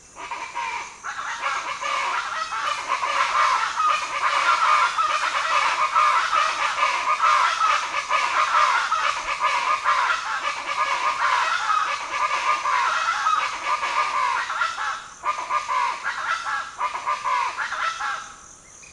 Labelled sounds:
Rufous-vented Chachalaca (Ortalis ruficauda)
- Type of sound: song
- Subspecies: ruficauda
- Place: Arauquita, Arauca, Colombia
- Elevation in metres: 130
- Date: 2014-11-26 06:34